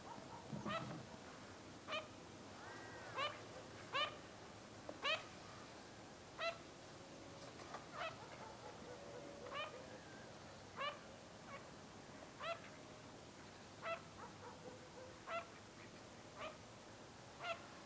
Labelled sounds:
Eurasian Teal (Anas crecca)
- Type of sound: call
- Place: Arrondissement de Fougères-Vitré (near Châtillon-en-Vendelais), Ille-et-Vilaine, Brittany, France
- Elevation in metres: 100
- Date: 2021-11-20 11:00